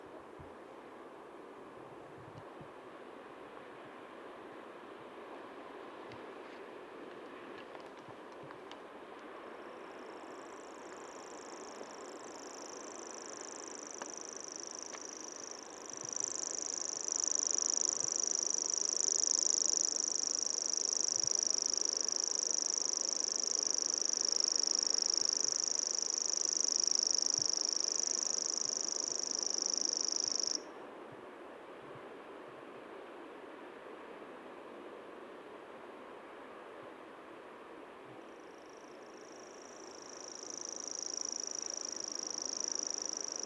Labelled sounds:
Common Grasshopper Warbler (Locustella naevia)
- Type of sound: song
- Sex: male
- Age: adult
- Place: Cahore Marsh, Ireland
- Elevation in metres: 0
- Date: 2022-05-29 21:30
- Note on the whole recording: Bird singing from a low willow tree at close range